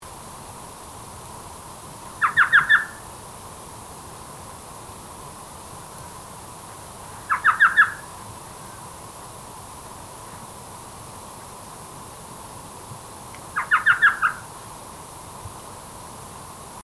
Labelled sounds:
Elf Owl (Micrathene whitneyi)
- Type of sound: call
- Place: Forest Rd. 42/Cave Creek upstream from SWRS, Chiricahua Mountains, Cochise County, Arizona, United States
- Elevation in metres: 1700
- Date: 2021-05-21 22:30
- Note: About 10m away in pine/oak/sycamore riparian woodland